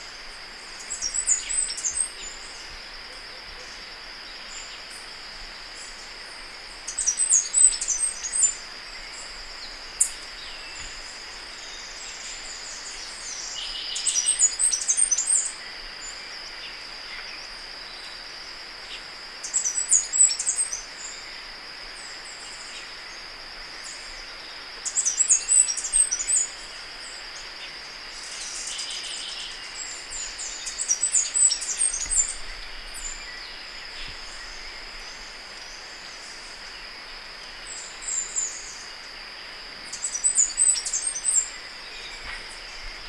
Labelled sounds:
Orange-billed Sparrow (Arremon aurantiirostris)
- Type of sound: song
- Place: Mindo (near San Carlos), Cantón San Miguel de Los Bancos, Pichincha, Ecuador
- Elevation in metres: 1300
- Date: 2023-11-15 07:13